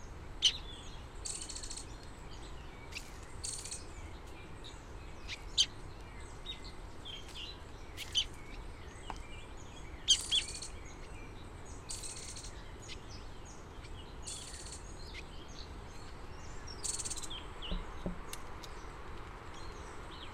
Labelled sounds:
Ferruginous Antbird (Drymophila ferruginea)